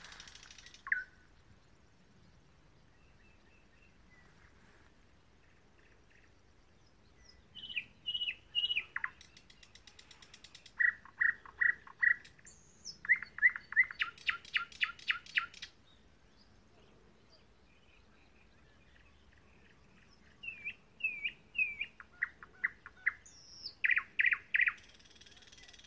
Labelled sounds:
Thrush Nightingale (Luscinia luscinia)
- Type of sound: song